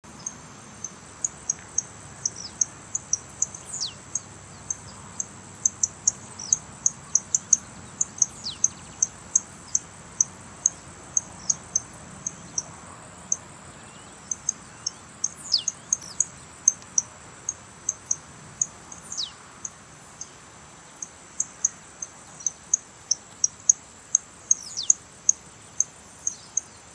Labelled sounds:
Grassland Sparrow (Ammodramus humeralis)
- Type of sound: alarm call
- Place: Setor Samambaia, mata seca, perto da UFG-Agronomia, Goiânia-Goiás, Brazil
- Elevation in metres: 750
- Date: 2018-12-07 15:25